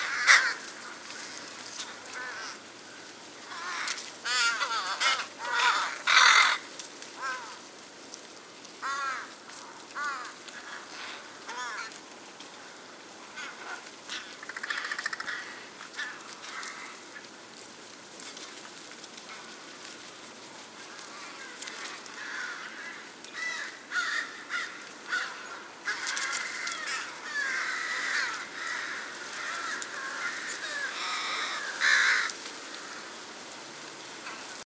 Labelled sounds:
American Crow (Corvus brachyrhynchos)
- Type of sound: call